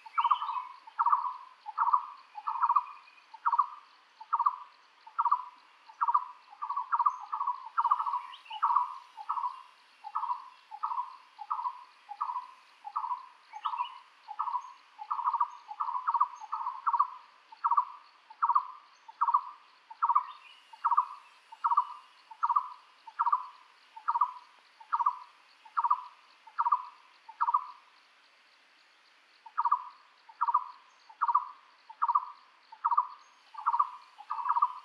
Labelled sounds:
Blue-throated Barbet (Psilopogon asiaticus)
- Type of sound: song